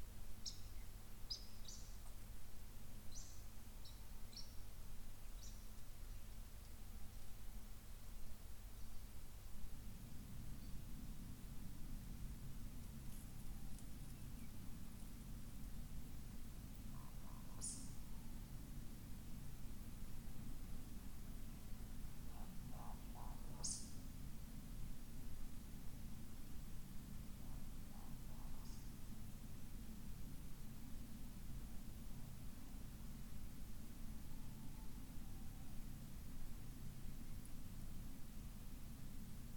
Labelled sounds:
Eurasian Woodcock (Scolopax rusticola)